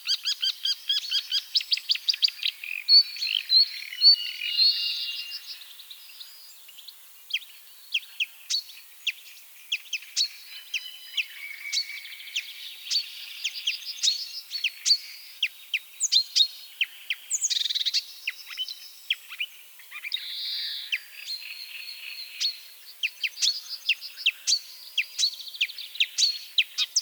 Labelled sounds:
Marsh Warbler (Acrocephalus palustris)
- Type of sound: song